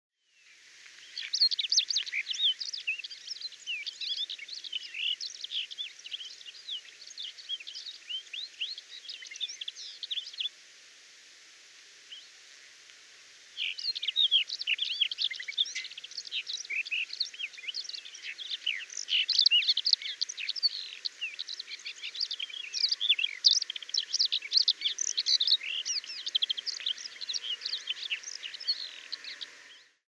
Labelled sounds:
Yellow Canary (Crithagra flaviventris)
- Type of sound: song
- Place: NE of Calvinia, Northern Cape, South Africa
- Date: 2017-09-20 07:30